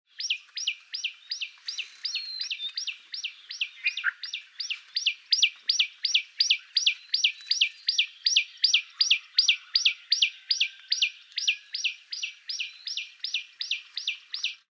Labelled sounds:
Common Tailorbird (Orthotomus sutorius)
- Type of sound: song
- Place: Bokkapuram area, The Nilgiris County, Tamil Nadu, India
- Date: 2017-04-18 6:30